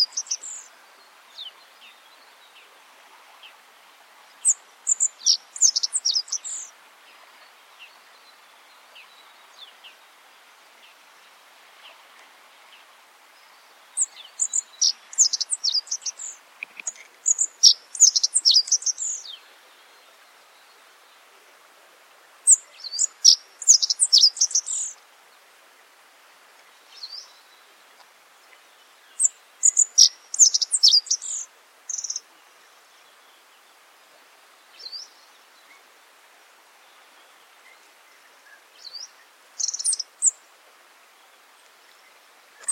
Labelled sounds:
Godlewski's Bunting (Emberiza godlewskii)
- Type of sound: song